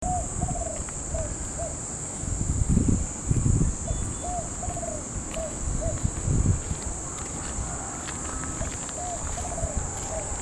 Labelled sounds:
Spotted Dove (Spilopelia chinensis)
- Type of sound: song
- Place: Ta Nung Valley, Da Lat, Vietnam
- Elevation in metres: 1200
- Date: 2015-12-23 08:00